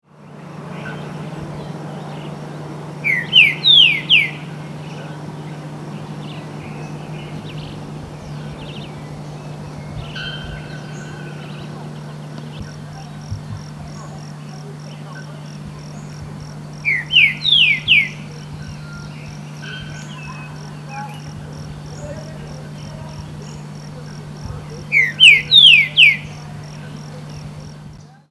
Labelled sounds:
Green-winged Saltator (Saltator similis)
- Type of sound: song
- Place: Alto Ribeira State Park (PETAR), São Paulo State, Brazil
- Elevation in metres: 500
- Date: 2008-10-30 10:00